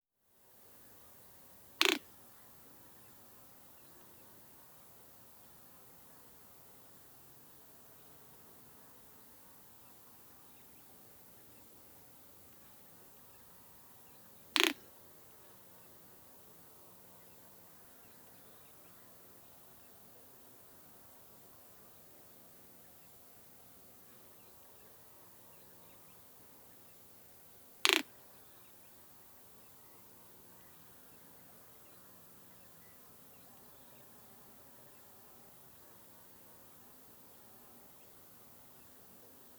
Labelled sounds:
Greater Roadrunner (Geococcyx californianus)
- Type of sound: bill rattle
- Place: Proctor Valley Rd, San Diego County, California, United States
- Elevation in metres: 170
- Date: 2023-05-20 08:48